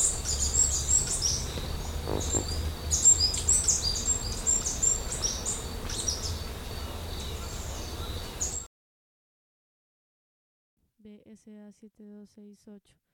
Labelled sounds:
Andean Emerald (Uranomitra franciae)